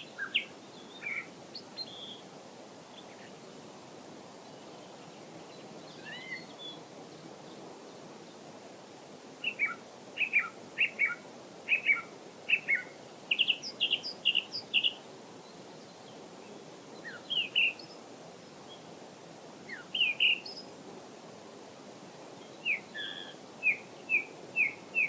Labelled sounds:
Song Thrush (Turdus philomelos)
- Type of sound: song